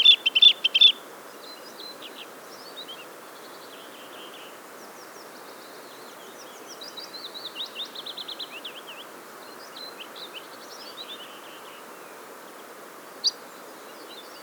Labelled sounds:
Bluethroat (Luscinia svecica)
- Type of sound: song